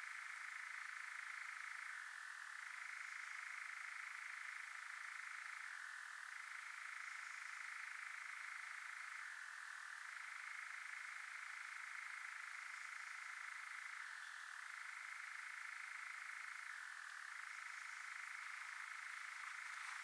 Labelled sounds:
European Nightjar (Caprimulgus europaeus)
- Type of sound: song